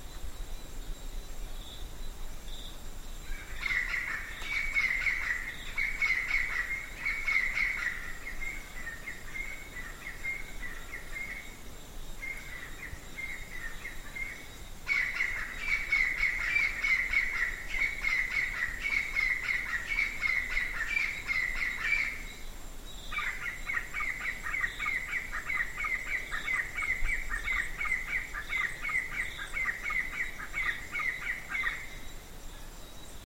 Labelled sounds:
Crested Francolin (Ortygornis sephaena)
- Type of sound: call